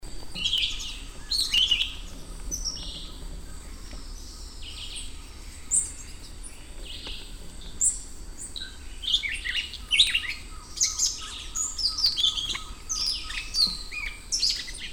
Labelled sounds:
Yellow-legged Thrush (Turdus flavipes)
- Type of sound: song
- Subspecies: flavipes
- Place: Ubatuba, SP. Folha Seca, Brazil
- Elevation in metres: 380
- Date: 2001-09-09 08:42